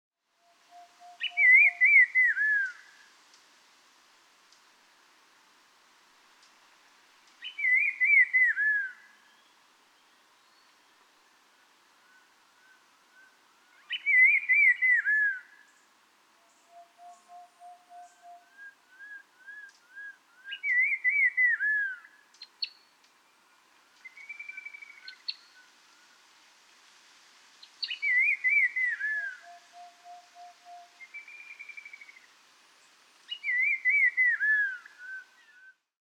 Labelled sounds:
Slate-colored Grosbeak (Saltator grossus)
- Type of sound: song
- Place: Mozeskreek area, W Suriname, Suriname
- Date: 2014-03-12 08:00